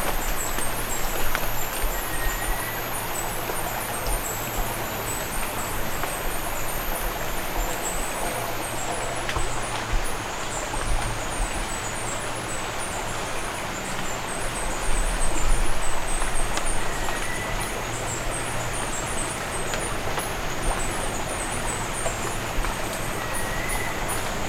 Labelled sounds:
Little Tinamou (Crypturellus soui)
- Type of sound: song